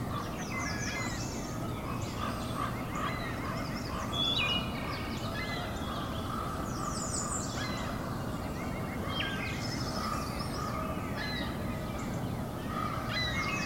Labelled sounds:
Hermit Thrush (Catharus guttatus)
- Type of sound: song